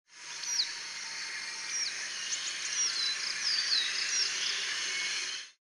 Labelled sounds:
Pacific Swallow (Hirundo tahitica)
- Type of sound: call
- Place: Kawag Danum, Sabah, Borneo, Malaysia
- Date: 2017-02-16 06:30